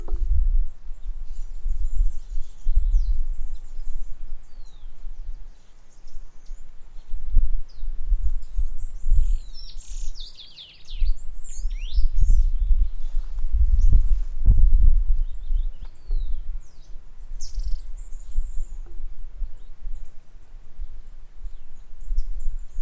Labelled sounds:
Mountain Wren (Troglodytes solstitialis)
- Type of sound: call, song
- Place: Angostura, Antioquia, Colombia
- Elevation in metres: 2700
- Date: 2016-04-14 07:30